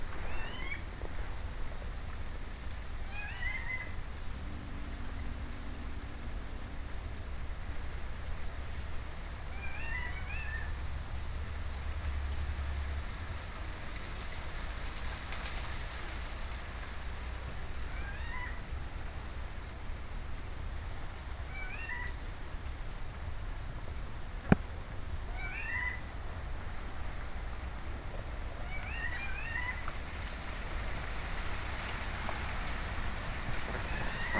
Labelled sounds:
Spectacled Thrush (Turdus nudigenis)
- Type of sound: call
- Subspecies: extimus
- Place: Viseu, Para, Brazil
- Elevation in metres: 40
- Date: 2014-05-09 12:00